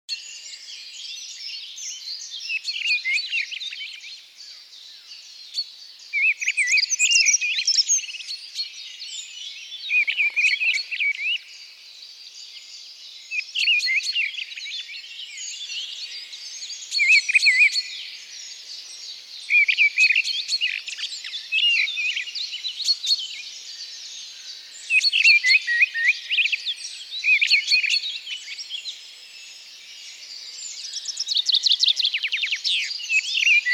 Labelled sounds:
Mistle Thrush (Turdus viscivorus)
- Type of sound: song
- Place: Hagenheimer Wald near Hofstetten, Landsberg /Lech, Oberbayern, Bayern, Germany
- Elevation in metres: 700
- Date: 2011-05-05 05:34
- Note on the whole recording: Mistle Thrush singing some düdüdü-motives, but no long düdüdü-sequences. → XC187615 and the following recordings from XC349567 to XC349591